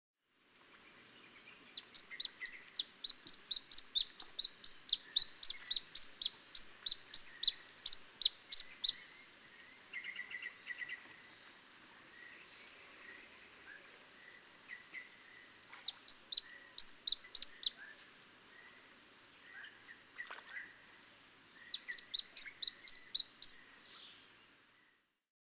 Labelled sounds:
Brown-throated Sunbird (Anthreptes malacensis)
- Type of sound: song
- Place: Lower Kinabatangan River, Sabah, Borneo, Malaysia
- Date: 2017-02-11 16:30